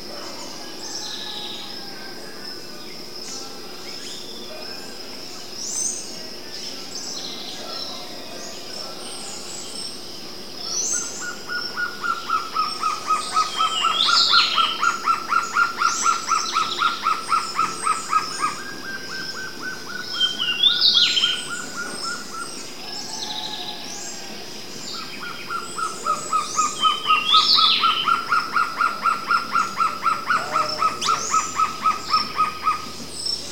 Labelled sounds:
Gartered Trogon (Trogon caligatus)
- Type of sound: song